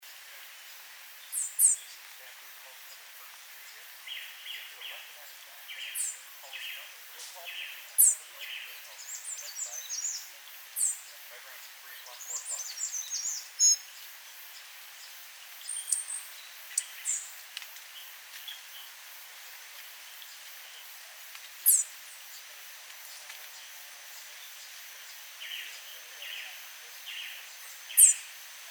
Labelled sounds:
Straw-backed Tanager (Stilpnia argyrofenges)
- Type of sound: call
- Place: Miguelito Pipeline Rd., Cochabamba dept., Bolivia
- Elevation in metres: 1800
- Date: 2009-09-21 13:25
- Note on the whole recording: Response to playback by a male in canopy